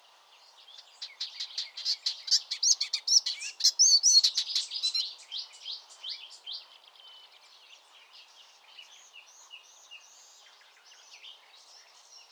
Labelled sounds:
Western Olivaceous Warbler (Iduna opaca)
- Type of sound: song
- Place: charca de diego puertas, los palacios, sevilla, andalucía, Spain
- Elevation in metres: 10
- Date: 2018-05-04 21:30